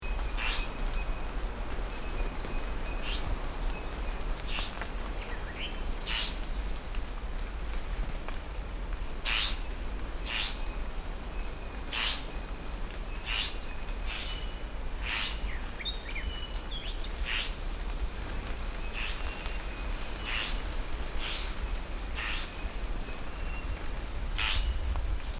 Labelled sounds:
Golden Bowerbird (Prionodura newtoniana)
- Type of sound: call
- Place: Mt Lewis, Atherton Tableland, Qld, Australia
- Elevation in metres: 1000